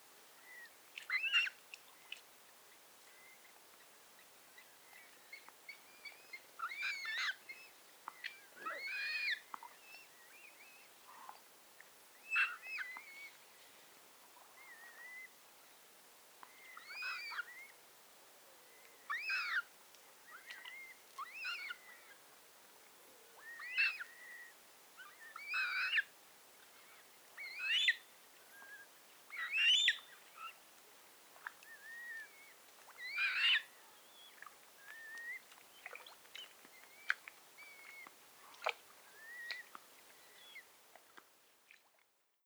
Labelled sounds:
Eurasian Coot (Fulica atra)
- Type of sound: begging call